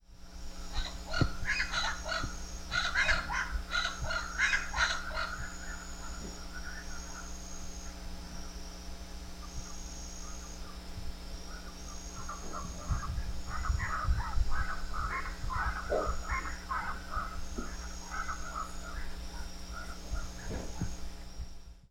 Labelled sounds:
Buff-browed Chachalaca (Ortalis superciliaris)
- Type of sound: song
- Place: Reserva Biologica do Gurupi, Brazil
- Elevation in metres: 190
- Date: 2017-12-09 06:00